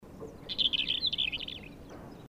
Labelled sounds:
Western Black-eared Wheatear (Oenanthe hispanica)
- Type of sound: song
- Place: Serra de Rubió, Anoia, Catalunya, Spain
- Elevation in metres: 780
- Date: 2009-06-16 13:25